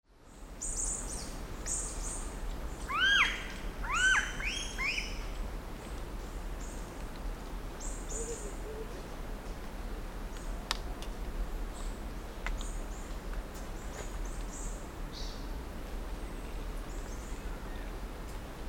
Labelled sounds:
Princess Stephanie's Astrapia (Astrapia stephaniae)
- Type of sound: call
- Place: Maruba River, Southern Highlands Province, Papua New Guinea
- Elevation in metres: 2100
- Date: 2008-04-08 9:15